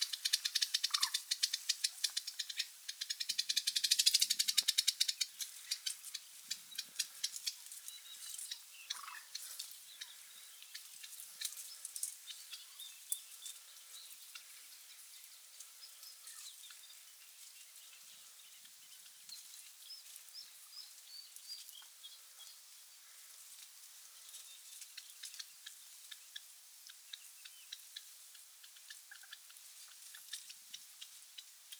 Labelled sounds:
Savi's Warbler (Locustella luscinioides)
- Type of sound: call
- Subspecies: fusca
- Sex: male
- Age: adult
- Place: Sultan Marshes, Kayseri, Turkey
- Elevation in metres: 1100
- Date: 2023-05-08 09:30